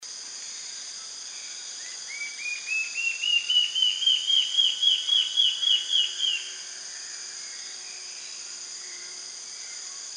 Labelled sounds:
Olivaceous Woodcreeper (Sittasomus griseicapillus)
- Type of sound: song
- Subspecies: amazonus
- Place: Reserva Extrativista Alto Juruá. Pedra Pintada, Brazil
- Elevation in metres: 230
- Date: 1999-09-17 16:45